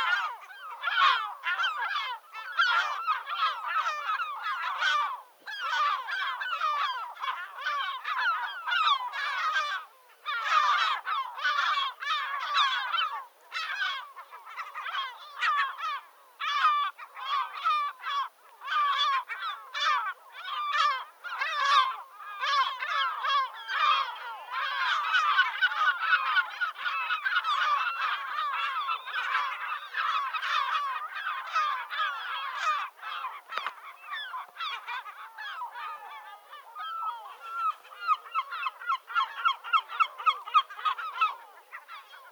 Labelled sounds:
European Herring Gull (Larus argentatus)